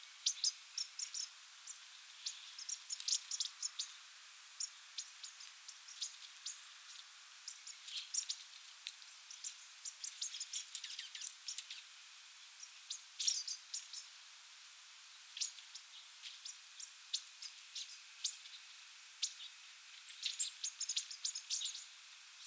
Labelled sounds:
American Bushtit (Psaltriparus minimus)
- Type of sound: call
- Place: Lafayette, Boulder, Colorado, United States
- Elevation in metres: 1600
- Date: 2017-01-12 08:26
- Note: A flock of Bushtits at a suet feeder near Greenlee Preserve